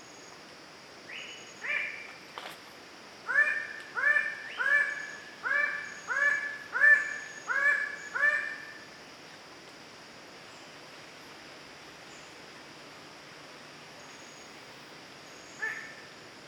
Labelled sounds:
Red Bird-of-paradise (Paradisaea rubra)